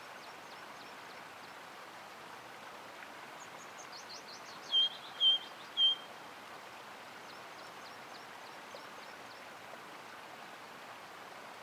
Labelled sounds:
Ring Ouzel (Turdus torquatus)
- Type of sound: song